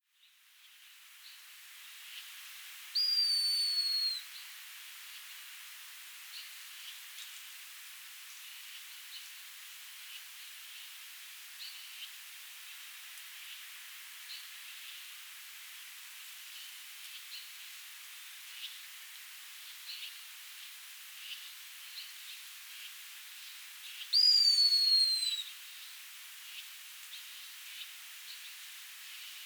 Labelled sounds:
Patagonian Tyrant (Colorhamphus parvirostris)
- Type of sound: call
- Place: Parque San Borja, Santiago, Región Metropolitana, Chile
- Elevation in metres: 600
- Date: 2020-05-02 07:00
- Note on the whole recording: XY Setup